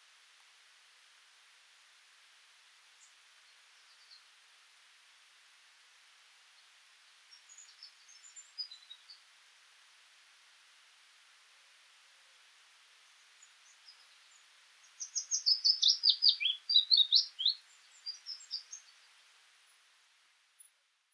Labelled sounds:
Willow Warbler (Phylloscopus trochilus)
- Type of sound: song